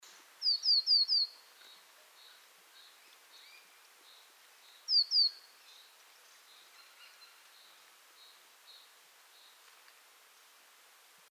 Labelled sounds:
West Mexican Euphonia (Euphonia godmani)
- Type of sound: call
- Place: Minas Nuevas, Álamos, Sonora, Mexico
- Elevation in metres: 480
- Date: 2014-12-22 09:05
- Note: Arroyo Aquamarina; male giving two calls